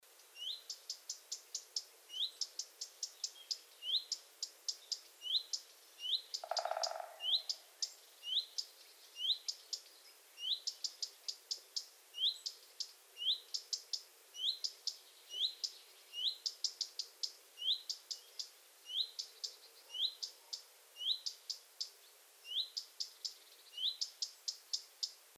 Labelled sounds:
Common Redstart (Phoenicurus phoenicurus)
- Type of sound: call
- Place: Kampina, Boxtel, Netherlands
- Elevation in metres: 15
- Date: 2009-06-12 20:00
- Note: familie group, but mostly the male was calling